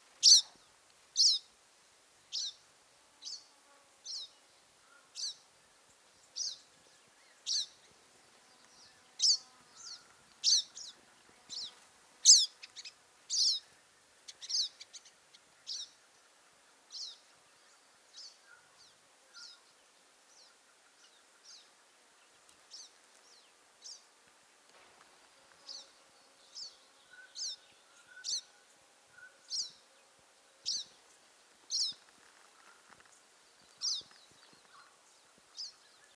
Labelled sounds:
Pine Siskin (Spinus pinus)